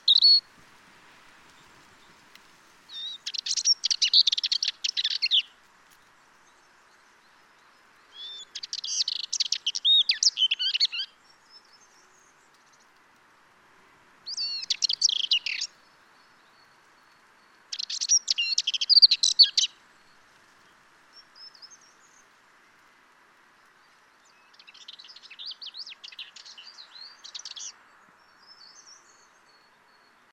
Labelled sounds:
Eastern Subalpine Warbler (Curruca cantillans)
- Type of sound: song